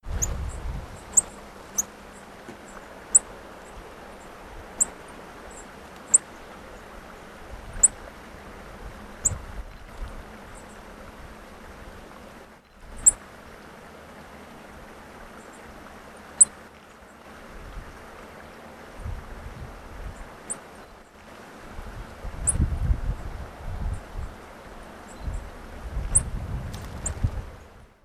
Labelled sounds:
Sooty-capped Bush Tanager (Chlorospingus pileatus)
- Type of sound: call
- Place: San José, Costa Rica
- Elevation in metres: 3500
- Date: 2019-07-03 15:00
- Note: bird foraging. No playback used